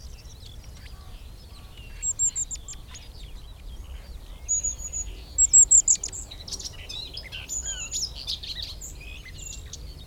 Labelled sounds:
Long-tailed Tit (Aegithalos caudatus)